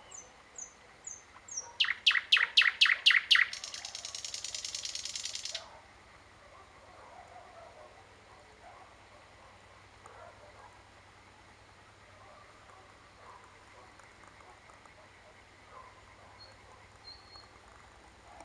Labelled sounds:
Thrush Nightingale (Luscinia luscinia)
- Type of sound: song